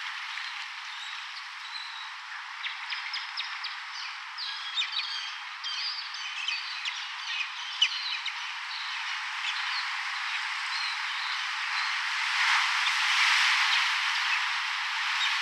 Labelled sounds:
Red-legged Cormorant (Poikilocarbo gaimardi)